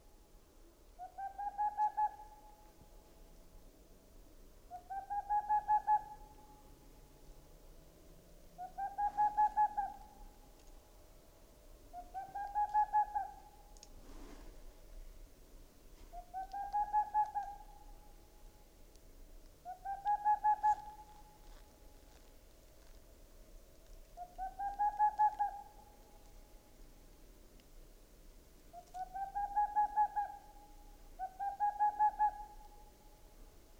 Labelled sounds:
Boreal Owl (Aegolius funereus)
- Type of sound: song
- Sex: male
- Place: Ljungsjömåla, Blekinge län, Sweden
- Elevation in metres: 120
- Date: 2020-04-13 21:26